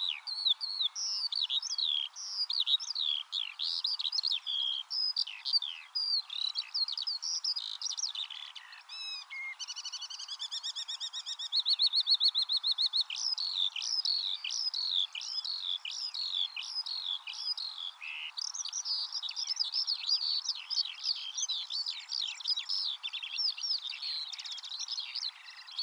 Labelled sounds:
Eurasian Skylark (Alauda arvensis)
- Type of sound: song